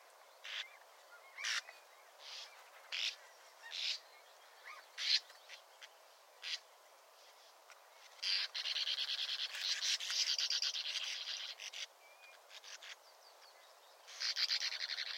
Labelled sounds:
Sand Martin (Riparia riparia)
- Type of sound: flight call, song
- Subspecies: riparia
- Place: Tromsø, Troms, Norway
- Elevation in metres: 10
- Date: 2016-05-29 08:30
- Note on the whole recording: Placed mic below breeding colony so sounds as they approach nest site. Zoom H5 and telinga stereo